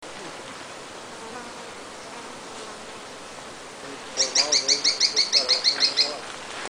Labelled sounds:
Kaempfer's Tody-Tyrant (Hemitriccus kaempferi)
- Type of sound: song
- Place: Barracão, Gaspar, Santa Catarina, Brazil
- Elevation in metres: 40
- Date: 2009-11-17 12:00